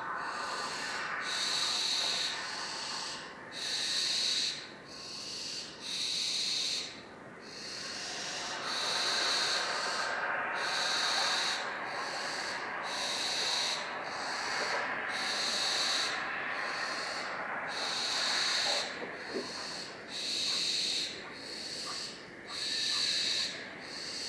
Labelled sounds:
Western Barn Owl (Tyto alba)